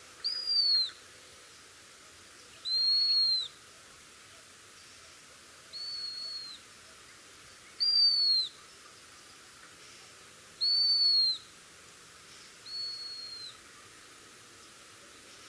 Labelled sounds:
Patagonian Tyrant (Colorhamphus parvirostris)
- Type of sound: call